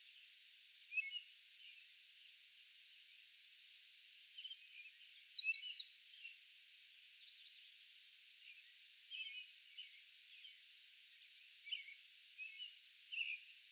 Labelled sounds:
American Yellow Warbler (Setophaga aestiva)
- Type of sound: dawn song